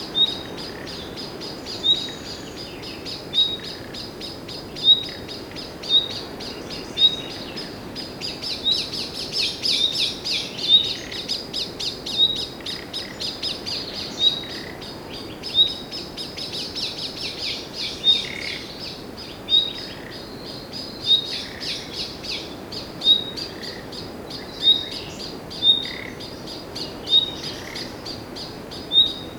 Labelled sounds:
Common Nightingale (Luscinia megarhynchos)